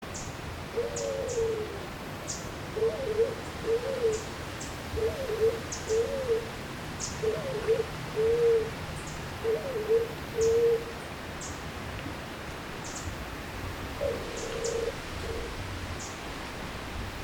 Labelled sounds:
White-crowned Pigeon (Patagioenas leucocephala)
- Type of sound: call, song
- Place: Puerto Plata, Dominican Republic
- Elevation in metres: 60
- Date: 2015-01-24 14:00